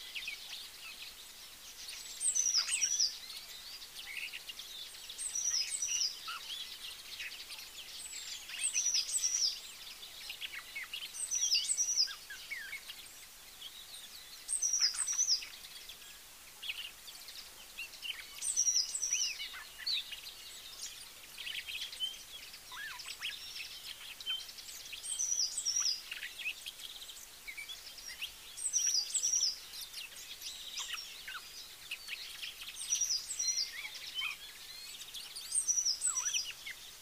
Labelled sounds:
Common Linnet (Linaria cannabina)